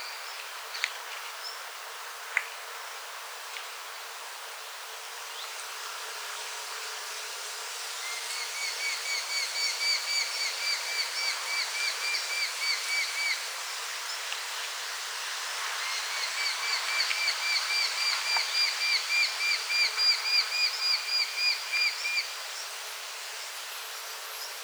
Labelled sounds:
Eurasian Hobby (Falco subbuteo)
- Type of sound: call